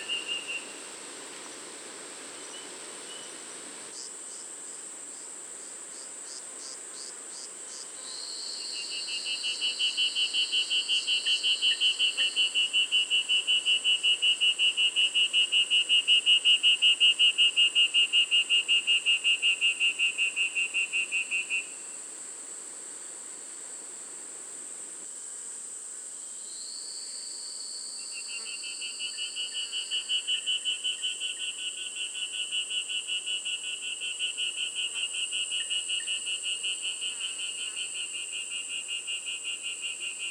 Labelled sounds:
Common Cicadabird (Edolisoma tenuirostre)
- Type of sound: song